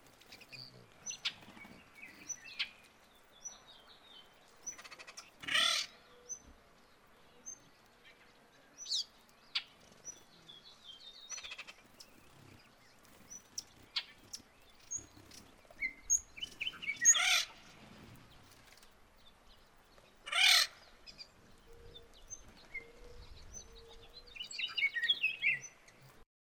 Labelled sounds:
Scott's Oriole (Icterus parisorum)